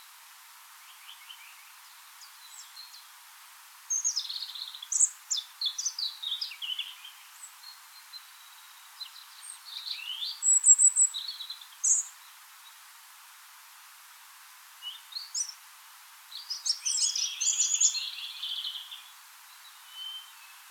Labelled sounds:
European Robin (Erithacus rubecula)
- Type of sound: song